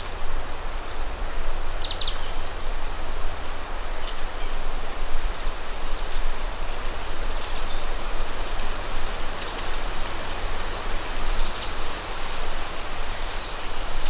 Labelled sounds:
Chestnut-backed Chickadee (Poecile rufescens)
- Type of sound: call